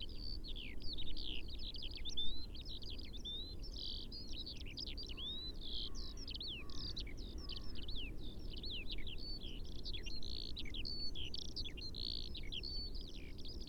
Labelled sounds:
Eurasian Skylark (Alauda arvensis)
- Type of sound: song